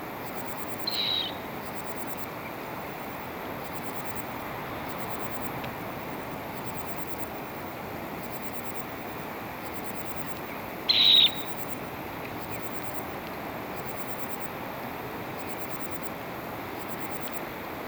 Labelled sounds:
Dunlin (Calidris alpina)
- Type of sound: flight call, nocturnal flight call
- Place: Ouessant, Finistère, Bretagne, France
- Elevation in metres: 30
- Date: 2020-08-17 01:00